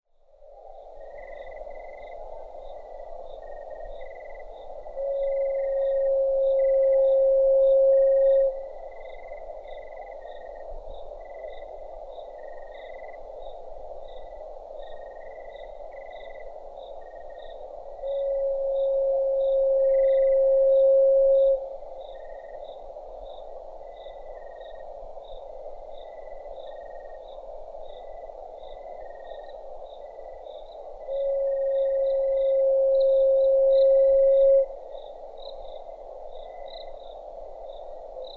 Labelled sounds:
Buff-spotted Flufftail (Sarothrura elegans)
- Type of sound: song
- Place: Eweni, Champagne Castle, Drakensberg, KwaZulu-Natal, South Africa
- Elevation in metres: 1500
- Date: 2015-11-21 20:00
- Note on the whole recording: About 40m away in dense secondary growth at edge of forest, on moderately steep slope. Habitat patch was part of a large plot with areas of transformed 'garden'. Bird called in dry weather, starting at about an hour after sunset and calling for 2 hours. A little distant and crickets very loud, so recording filtered and amplified